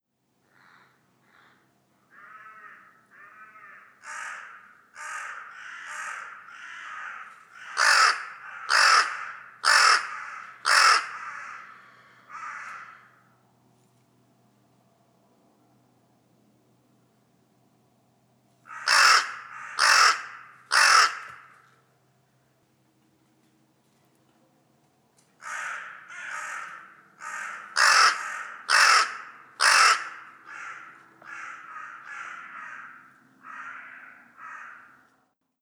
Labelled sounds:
Hooded Crow (Corvus cornix)
- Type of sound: call
- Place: Holmnäs, Umeå, Västerbottens län, Sweden
- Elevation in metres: 70
- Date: 2022-03-15 09:00